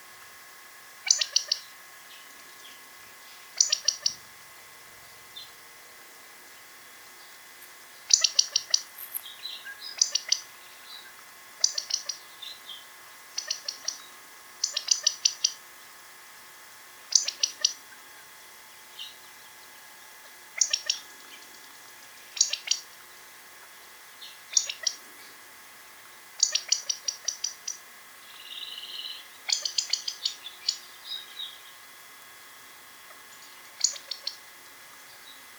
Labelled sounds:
California Quail (Callipepla californica)
- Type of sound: call